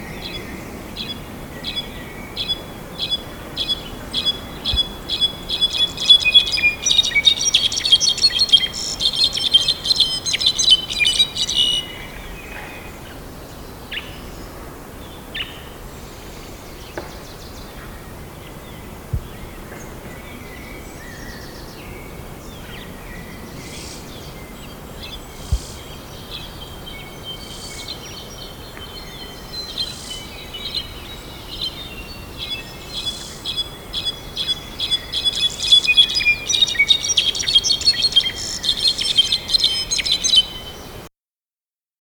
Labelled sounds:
Brown-backed Solitaire (Myadestes occidentalis)
- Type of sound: song